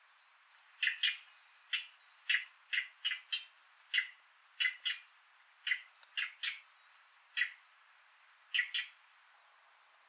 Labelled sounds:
Plain-tailed Wren (Pheugopedius euophrys)
- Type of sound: call
- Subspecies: longipes
- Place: Papallacta, Quijos, Napo, Ecuador
- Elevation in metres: 3300
- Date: 2016-02-01 07:00